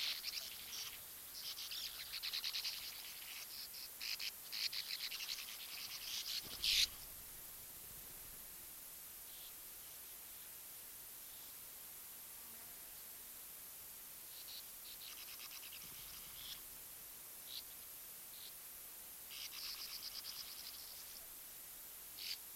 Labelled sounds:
Sand Martin (Riparia riparia)